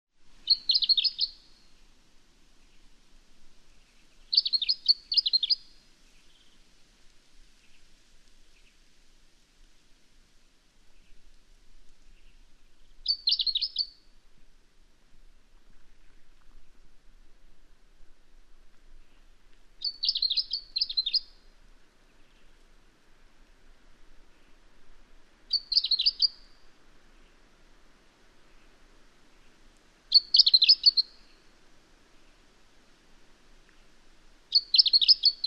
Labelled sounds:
Pink Robin (Petroica rodinogaster)
- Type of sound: song
- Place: McPhersons Road, Adventure Bay, Tasmania, Australia
- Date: 2023-10-30 15:00